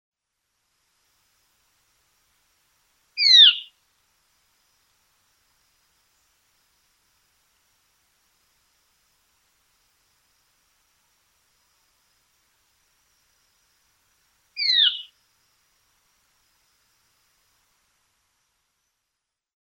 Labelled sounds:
Band-tailed Manakin (Pipra fasciicauda)
- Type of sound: call
- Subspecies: scarlatina
- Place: Yacutinga Lodge, Andresito, Misiones, Argentina
- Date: 2003-03-20